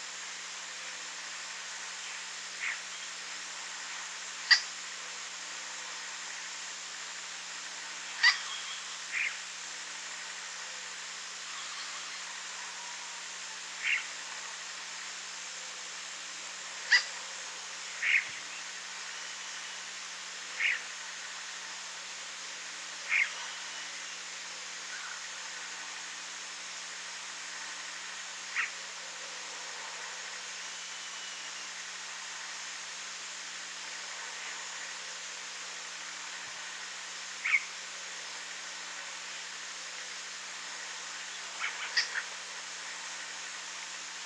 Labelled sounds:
Little Cuckoo (Coccycua minuta)
- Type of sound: song